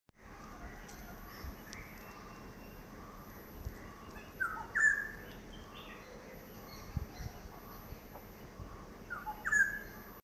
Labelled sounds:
Black-hooded Oriole (Oriolus xanthornus)
- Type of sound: call, song
- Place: Bardez (near Penha de França), North Goa, Goa, India
- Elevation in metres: 40
- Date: 2018-05-24 18:19